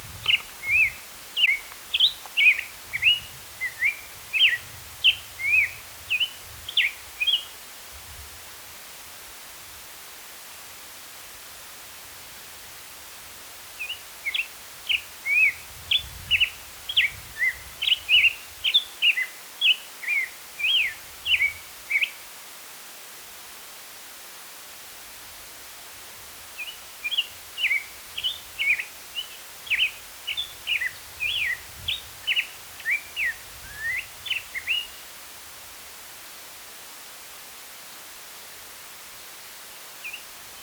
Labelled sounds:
Black-headed Grosbeak (Pheucticus melanocephalus)